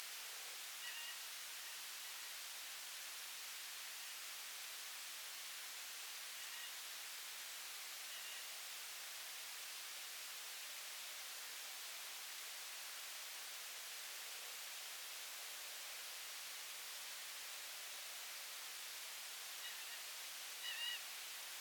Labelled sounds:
Eurasian Coot (Fulica atra)
- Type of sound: nocturnal flight call
- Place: Belton Woods, Grantham, United Kingdom
- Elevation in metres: 130
- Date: 2021-03-23 03:00